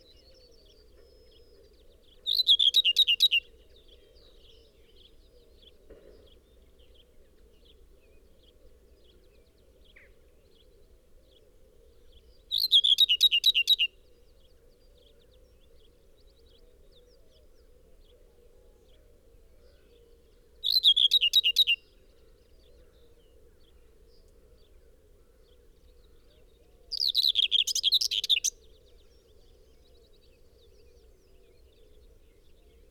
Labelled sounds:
Common Whitethroat (Curruca communis)